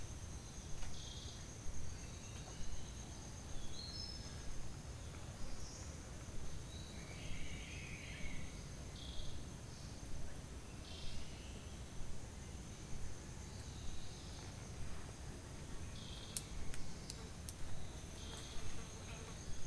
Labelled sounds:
Dark-necked Tailorbird (Orthotomus atrogularis)
- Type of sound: song
- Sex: male
- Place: Protection forest, five point count on forest interior, Laos university demostration forest, Vientiane Prefecture, Laos
- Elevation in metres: 340
- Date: 2018-11-08 08:30
- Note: The same male as XC560460